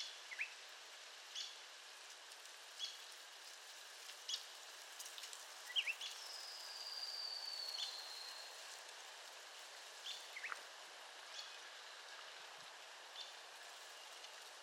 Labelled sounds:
White-striped Woodcreeper (Lepidocolaptes leucogaster)
- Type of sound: song